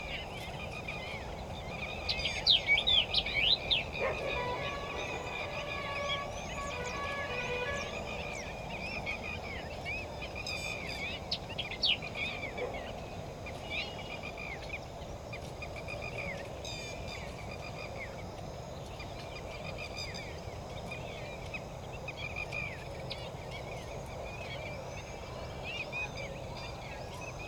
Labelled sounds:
Yellow-eyed Babbler (Chrysomma sinense)
- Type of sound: song
- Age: adult
- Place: Hanchinal, Bijapur, Karnataka, India
- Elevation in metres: 550
- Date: 2019-12-31 07:30